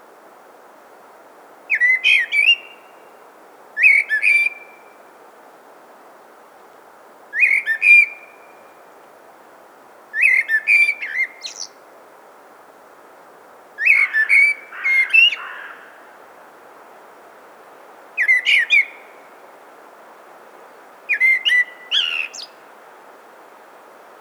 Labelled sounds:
Common Blackbird (Turdus merula)
- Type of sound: song